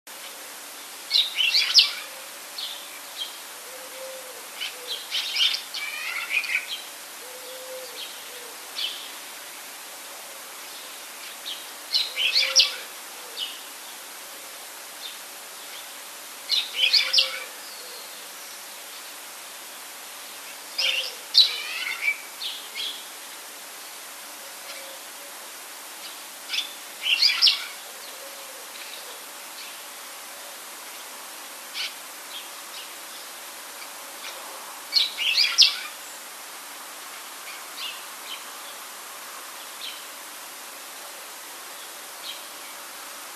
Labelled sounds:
Red-rumped Swallow (Cecropis daurica)
- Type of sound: song
- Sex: male
- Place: Quinta dos Pinheiros, Lagos, Faro, Portugal
- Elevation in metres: 30
- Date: 2014-08-17 06:00